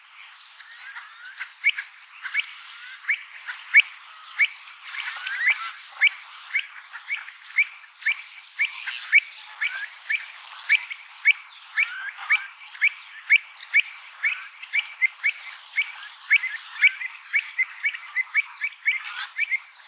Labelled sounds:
Pied Avocet (Recurvirostra avosetta)
- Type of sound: alarm call, call, flight call
- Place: Lansargues, Hérault, Occitanie, France
- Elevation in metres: 0
- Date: 2017-03-26 17:00
- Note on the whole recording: Calls then fight